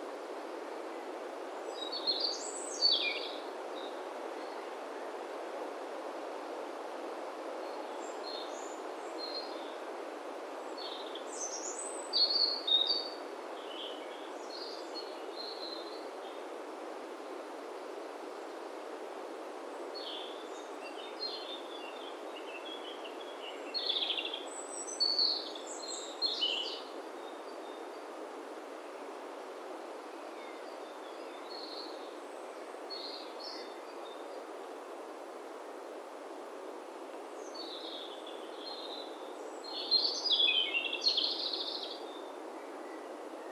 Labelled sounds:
European Robin (Erithacus rubecula)
- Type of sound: song